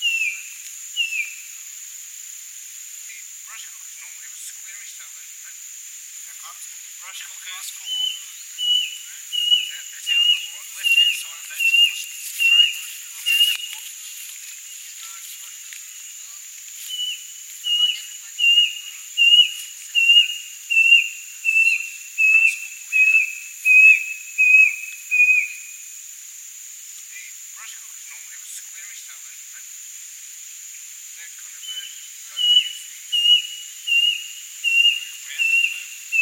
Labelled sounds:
Brush Cuckoo (Cacomantis variolosus)
- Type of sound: song